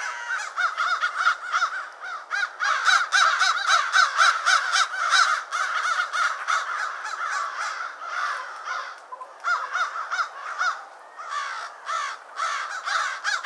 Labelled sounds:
American Crow (Corvus brachyrhynchos)
- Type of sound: call